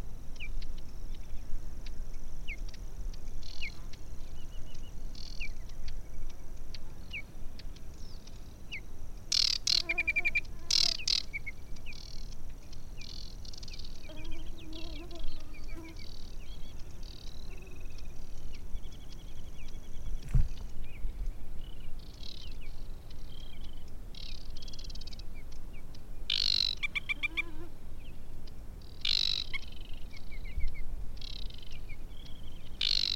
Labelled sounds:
Aquatic Warbler (Acrocephalus paludicola)
- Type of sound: song